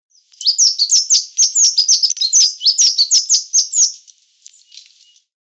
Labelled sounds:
Yellow-crowned Whitestart (Myioborus flavivertex)
- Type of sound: song
- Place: Santa Marta Lorenzo road, Magdalena, Colombia
- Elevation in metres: 500
- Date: 1994-01-03 07:00
- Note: ID certainty 100%. (Archiv. tape 24 side A track 58 seq. A)